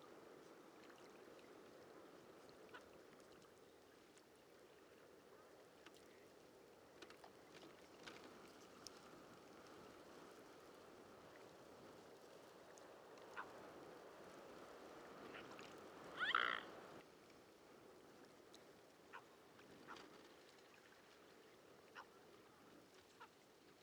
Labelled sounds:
Mute Swan (Cygnus olor)
- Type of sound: call